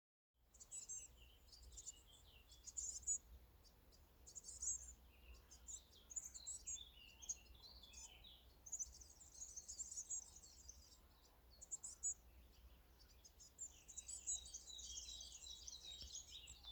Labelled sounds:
Coal Tit (Periparus ater)
- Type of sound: begging call
- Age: juvenile
- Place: Longobucco, Province of Cosenza, Calabria, Italy
- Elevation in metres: 1100
- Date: 2022-05-12 11:00